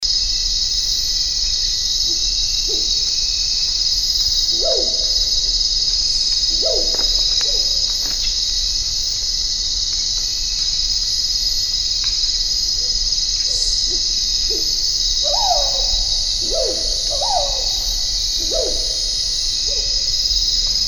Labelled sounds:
Mottled Owl (Strix virgata)
- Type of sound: call
- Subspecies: centralis
- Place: El Chorogo, Puerto Armuelles, Chiriquí, Panama
- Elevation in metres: 550
- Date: 2014-03-03 19:30
- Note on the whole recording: Two birds of same species, different calls